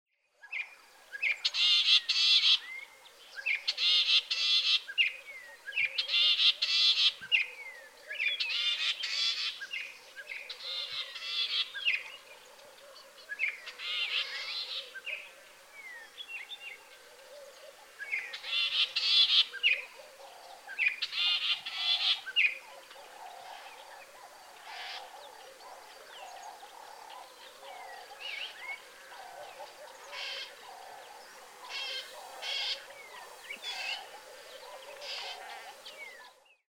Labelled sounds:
Southern Fiscal (Lanius collaris)
- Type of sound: call, song
- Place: Tangua river bridge south of Calvinia, Northern Cape, South Africa
- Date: 2017-09-19 15:00